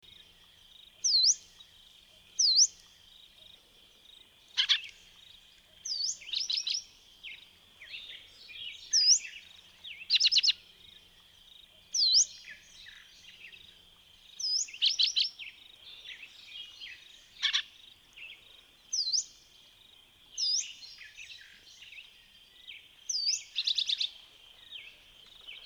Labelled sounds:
Oaxaca Sparrow (Aimophila notosticta)
- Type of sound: dawn song
- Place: Oaxaca, Teotitlan del Valle, Mexico
- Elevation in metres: 1700
- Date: 2016-06-18 06:20
- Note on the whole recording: natural vocalization; song at dawn from a bird perched hidden in dense oaks at the transition between thornscrub and oak woodland. Nearly the entire bout of dawn song captured here, though the first bit was missed. The bird started out quieter and simpler before slowly transitioning to full volume and complexity. Seen after playback of this cut